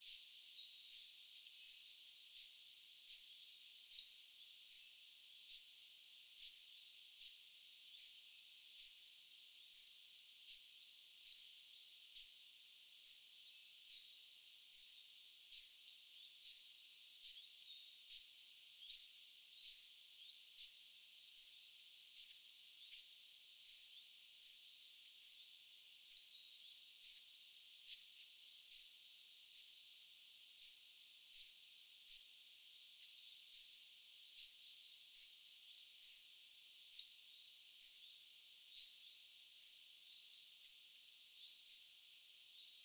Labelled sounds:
Tree Pipit (Anthus trivialis)
- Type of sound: alarm call
- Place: Augsburg, Siebentischwald, Mondschein Geräumt, Germany
- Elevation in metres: 500
- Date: 2011-07-28 10:00
- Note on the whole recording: in mixed forest - ...at woodlane 'mondschein geräumt' - markable-they were 3, 4 birds together ...hear also XC164219 ..same place/time